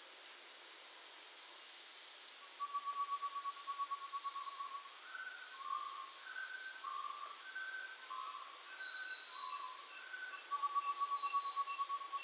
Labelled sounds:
Amazonian Pygmy Owl (Glaucidium hardyi)
- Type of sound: song